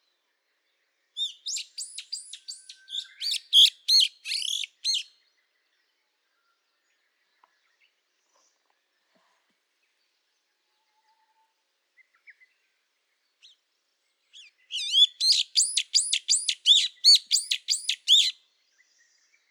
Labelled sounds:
Brown-eared Bulbul (Hypsipetes amaurotis)
- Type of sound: call
- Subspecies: amaurotis
- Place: Miyakejima--Tairo-ike, Japan
- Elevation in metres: 20
- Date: 2009-06-08 09:00
- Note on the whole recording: One in evergreen broadleaf woodland with good understorey. Normalised, 8dB NR, 12dB HP 800kHz